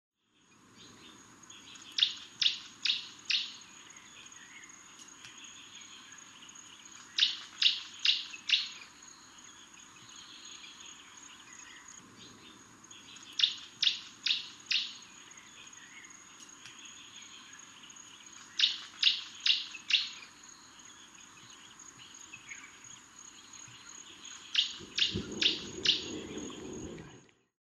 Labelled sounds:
Green-backed Camaroptera (Camaroptera brachyura)
- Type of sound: song
- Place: Kurisa Moya, Tzaneen, Limpopo, South Africa
- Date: 2013-02-04 17:00